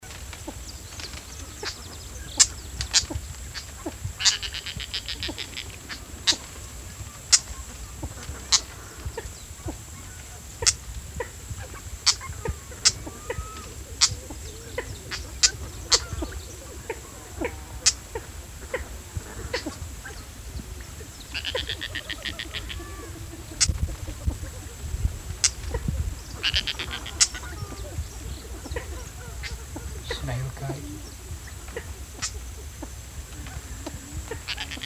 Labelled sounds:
Wren-like Rushbird (Phleocryptes melanops)
- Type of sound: call
- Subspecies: melanops
- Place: Salta: La Lagunilla, Argentina
- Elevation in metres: 1250
- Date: 2017-03-12 16:00
- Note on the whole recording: Pair in Scirpus bed checking me out